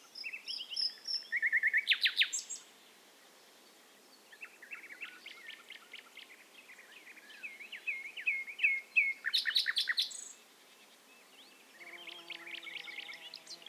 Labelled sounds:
Common Nightingale (Luscinia megarhynchos)
- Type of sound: song